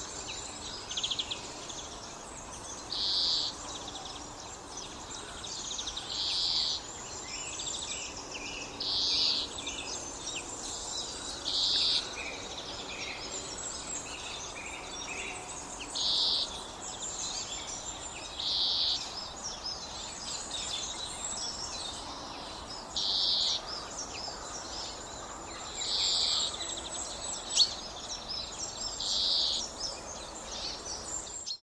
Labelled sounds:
European Greenfinch (Chloris chloris)